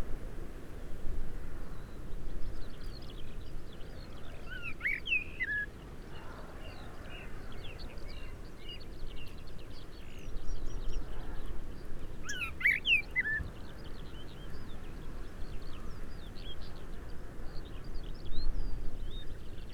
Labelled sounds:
Common Blackbird (Turdus merula)
- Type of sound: song